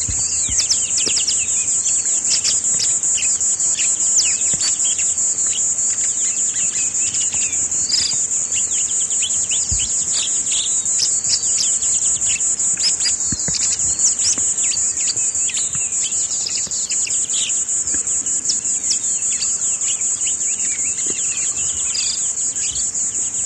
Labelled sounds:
Citron-headed Yellow Finch (Sicalis luteocephala)
- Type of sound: song